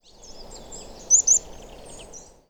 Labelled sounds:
Coal Tit (Periparus ater)
- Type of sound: call
- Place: Çamlıyayla, Mersin, Turkey
- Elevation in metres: 1100
- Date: 2020-12-24 14:40